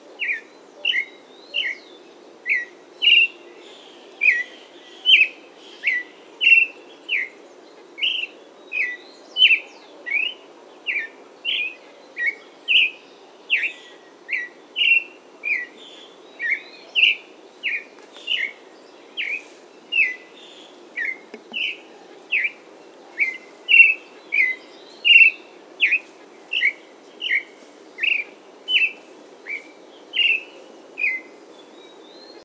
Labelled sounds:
Creamy-bellied Thrush (Turdus amaurochalinus)
- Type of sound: song